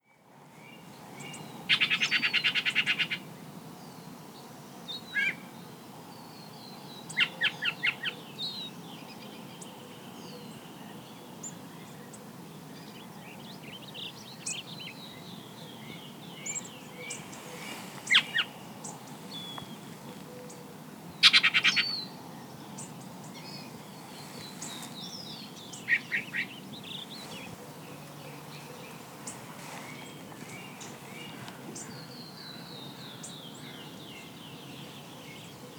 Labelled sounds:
Yellow-breasted Chat (Icteria virens)
- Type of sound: song
- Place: Santa Barbara, California, Inspiration Point Trail, United States
- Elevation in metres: 300
- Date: 2018-04-23 07:41
- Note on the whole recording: Chaparral on mountainside. To skip non-chat middle portion, skip to 03:31.5